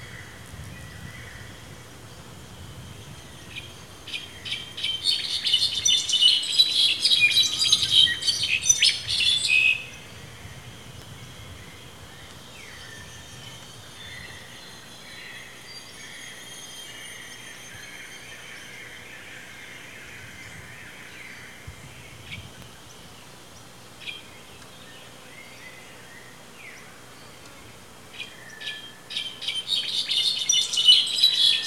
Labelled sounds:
Brown-backed Solitaire (Myadestes occidentalis)
- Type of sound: song